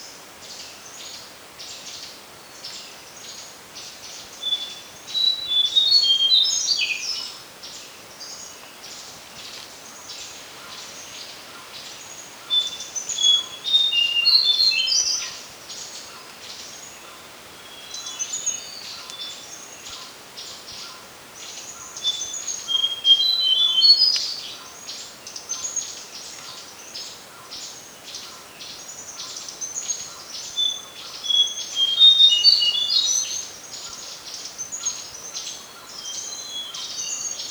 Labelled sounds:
Lesser Shortwing (Brachypteryx leucophris)
- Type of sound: song